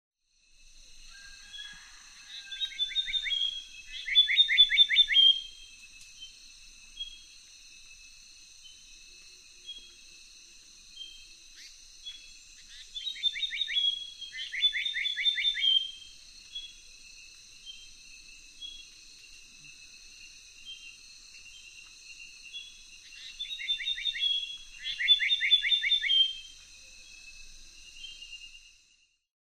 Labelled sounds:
Red-bellied Paradise Flycatcher (Terpsiphone rufiventer)
- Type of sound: song
- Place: Ankasa NR, Ghana
- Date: 2022-03-26 06:00